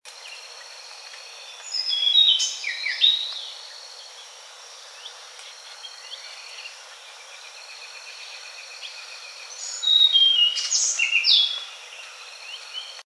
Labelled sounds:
Hainan Blue Flycatcher (Cyornis hainanus)
- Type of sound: song
- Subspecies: hainanus
- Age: adult
- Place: Phong Nha-Ke Bang National Park, Vietnam
- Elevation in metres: 130
- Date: 2023-03-08 08:45
- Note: Same as XC797880